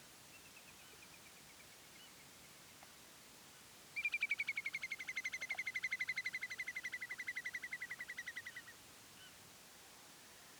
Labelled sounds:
Eurasian Whimbrel (Numenius phaeopus)
- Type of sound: call, flight call, song
- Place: Eastern Region, Iceland
- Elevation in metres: 440
- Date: 2018-08-02 09:00